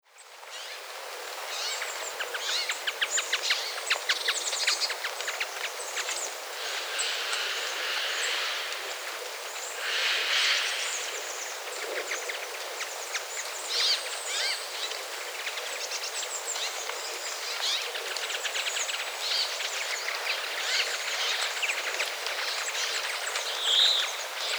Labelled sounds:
Brambling (Fringilla montifringilla)
- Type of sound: call, flight call, song
- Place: Naturpark Stromberg-Heuchelberg, Baden-Württemberg, Germany
- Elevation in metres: 340
- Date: 2014-11-03